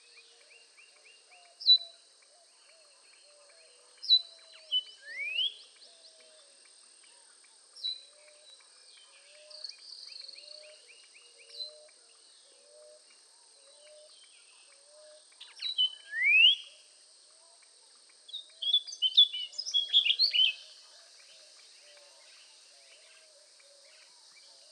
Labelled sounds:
Cinnamon-bellied Saltator (Saltator grandis)
- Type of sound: song